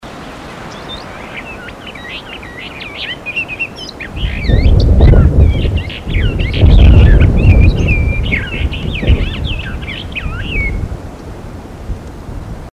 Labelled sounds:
Grey Thrasher (Toxostoma cinereum)
- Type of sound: song
- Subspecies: mearnsi
- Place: Mesa la Pitahaya, Mexico
- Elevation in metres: 300
- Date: 2001-03-04 11:25
- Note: one song, much wind; 2nd recording